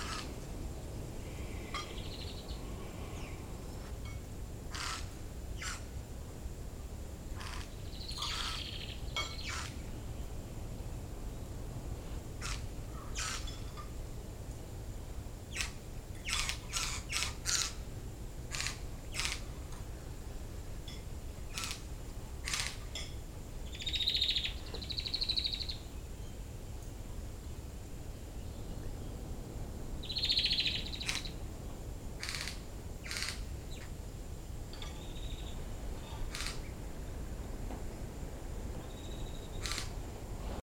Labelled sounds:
Retz's Helmetshrike (Prionops retzii)
- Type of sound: begging call